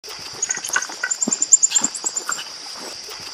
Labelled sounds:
Mottled Piculet (Picumnus nebulosus)
- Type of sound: song
- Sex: male
- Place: São Francisco de Paula, Rio Grande do Sul, Brazil
- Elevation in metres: 900
- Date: 2018-03-06 16:46